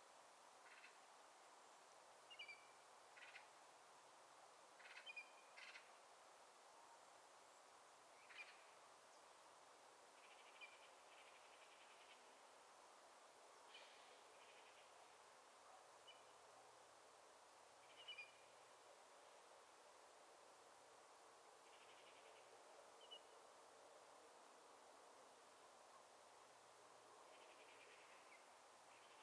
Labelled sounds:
Little Grebe (Tachybaptus ruficollis)
- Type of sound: call